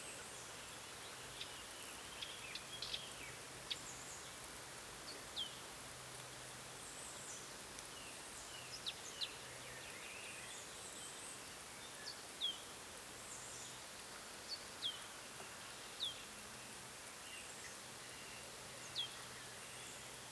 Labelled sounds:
Marsh Warbler (Acrocephalus palustris)
- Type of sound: subsong
- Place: Gif-sur-Yvette, Essonne, Île-de-France, France
- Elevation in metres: 70
- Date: 2020-06-21 20:00
- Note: Sound trap. Close to the nest